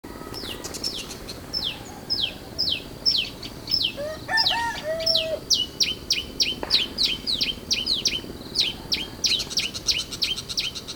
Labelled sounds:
Common Tailorbird (Orthotomus sutorius)
- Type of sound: song
- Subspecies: maculicollis
- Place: Tatkon, Yamethin, Naypyidaw Union Territory, Myanmar
- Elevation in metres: 440
- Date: 2015-10-29 08:30